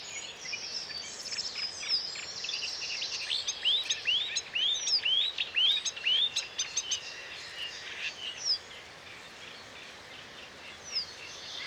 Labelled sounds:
Marsh Warbler (Acrocephalus palustris)
- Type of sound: song
- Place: Les Bréviaires, Yvelines, Île-de-France, France
- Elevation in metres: 170
- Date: 2020-05-24 06:00